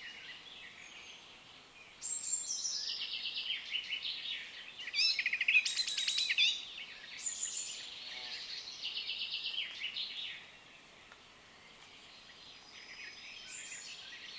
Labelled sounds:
Icterine Warbler (Hippolais icterina)
- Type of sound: song